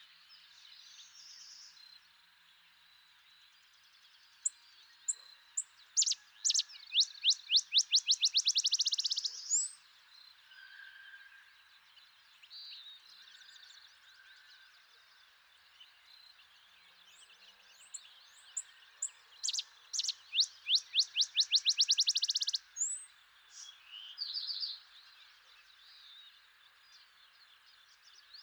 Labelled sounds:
Botteri's Sparrow (Peucaea botterii)
- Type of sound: song